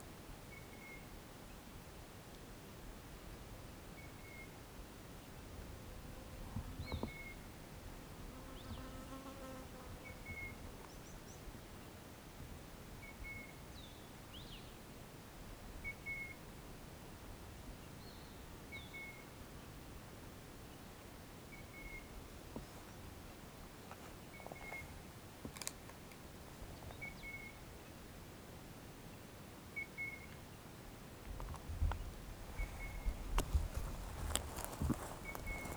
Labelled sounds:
Equatorial Antpitta (Grallaria saturata)
- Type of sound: call